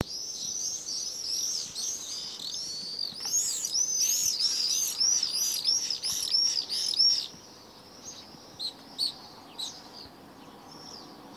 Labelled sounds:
Pallid Swift (Apus pallidus)
- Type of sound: flight call
- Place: Troodos, Limassol, Cyprus
- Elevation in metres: 1700
- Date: 2022-04-28 16:30